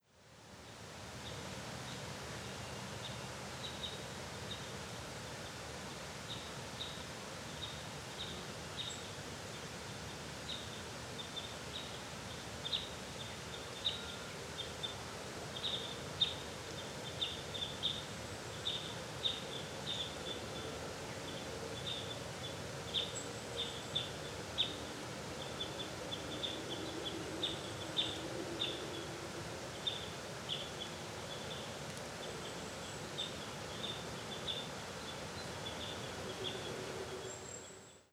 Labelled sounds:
Parrot Crossbill (Loxia pytyopsittacus)
- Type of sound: flight call
- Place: Kåddis, Umeå, Västerbottens län, Sweden
- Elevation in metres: 60
- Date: 2022-07-21 16:00
- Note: Call type N21, unattended recording